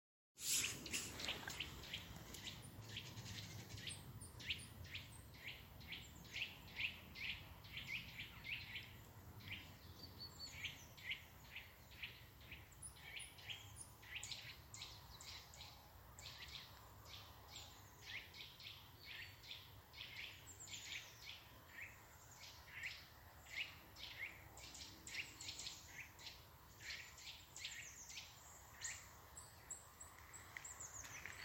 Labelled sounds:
Eurasian Nuthatch (Sitta europaea)
- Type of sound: call
- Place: Lindholmen, Sweden
- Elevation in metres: 30
- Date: 2020-10-29 13:00
- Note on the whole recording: Recording not modified.Two birds heard